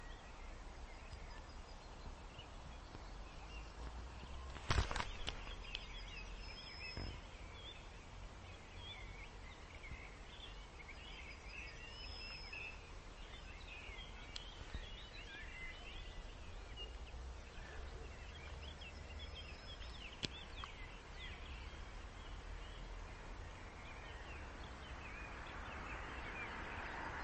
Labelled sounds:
Yellowhammer (Emberiza citrinella)
- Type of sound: song
- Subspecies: citrinella
- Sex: male
- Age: adult
- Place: Gmina Kęty (near Kęty), Powiat oświęcimski, Małopolskie, Poland
- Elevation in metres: 280
- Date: 2021-05-29 18:50
- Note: edge of a swamp